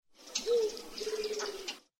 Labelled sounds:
Mourning Collared Dove (Streptopelia decipiens)
- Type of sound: song
- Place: Afar Plains, Ethiopia
- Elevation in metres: 900
- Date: 2011-02-01 09:45